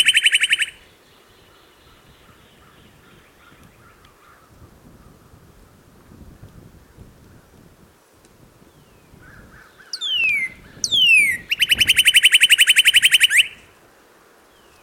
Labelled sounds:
Northern Cardinal (Cardinalis cardinalis)
- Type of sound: song